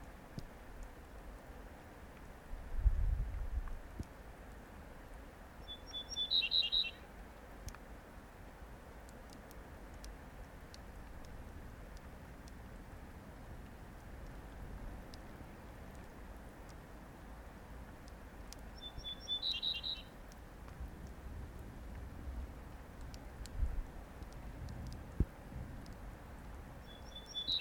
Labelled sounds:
Grey-necked Bunting (Emberiza buchanani)
- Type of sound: song